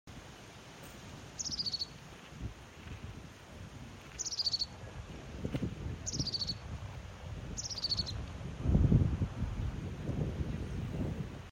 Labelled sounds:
Azure Tit (Cyanistes cyanus)
- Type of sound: call
- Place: Ulaanbaatar, Songino Khairkhan, Ulaanbaatar, Mongolia
- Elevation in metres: 1300
- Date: 2018-06-05 18:00